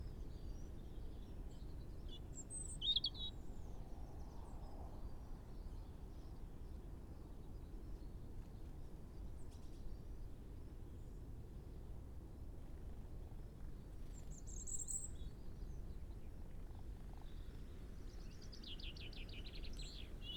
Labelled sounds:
European Robin (Erithacus rubecula)
- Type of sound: song
- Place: Ryedale District (near West Heslerton), North Yorkshire, England, United Kingdom
- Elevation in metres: 170
- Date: 2017-03-11 08:34